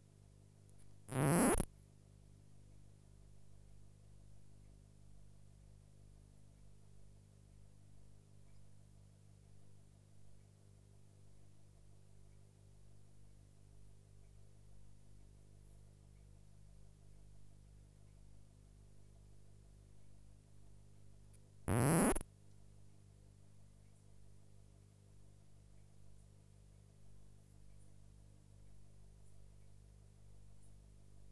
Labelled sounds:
Poecilimon lodosi
- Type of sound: calling song